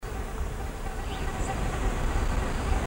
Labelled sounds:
Pied Water Tyrant (Fluvicola pica)
- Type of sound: Rattle
- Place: Cano Clarin Viejo, Palermo, Isla de Salamanca, Magdalena, Colombia
- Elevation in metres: 2
- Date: 2001-05-15 07:30